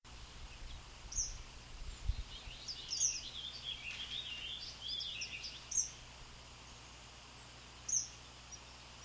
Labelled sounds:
Eastern Kingbird (Tyrannus tyrannus)
- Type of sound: call
- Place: Burrillville, Providence County, Rhode Island, United States
- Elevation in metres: 160
- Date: 2014-06-20 16:30
- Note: Recorded with Audacity software on computer with Gigaware external mic. Habitat: Lakeside, deciduous forest, residential area. Conditions: Sunny, 65 degrees F, moderate breeze